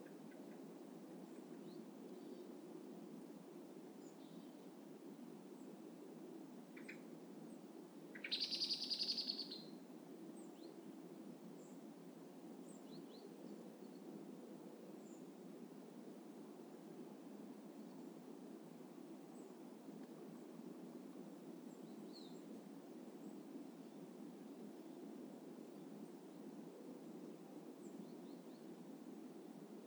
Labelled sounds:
Marsh Tit (Poecile palustris)
- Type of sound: call